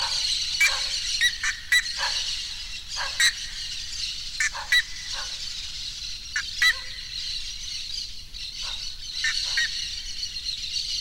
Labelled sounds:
Buff-necked Ibis (Theristicus caudatus)
- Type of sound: call
- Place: Serra da Canastra, Minas Gerais, Brazil
- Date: 2004-08-02 06:30
- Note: ID certainty 100%. (Archiv. tape 329 side A track 18 seq. A)